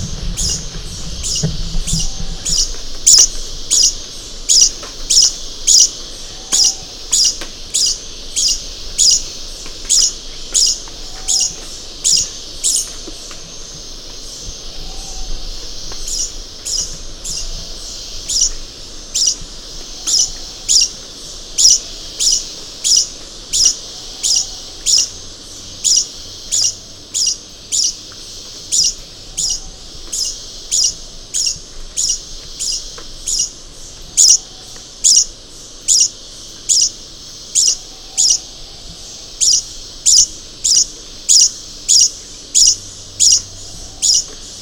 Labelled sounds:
Long-billed Hermit (Phaethornis longirostris)
- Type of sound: song